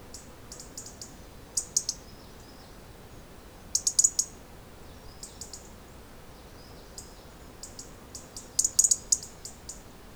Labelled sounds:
European Robin (Erithacus rubecula)
- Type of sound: call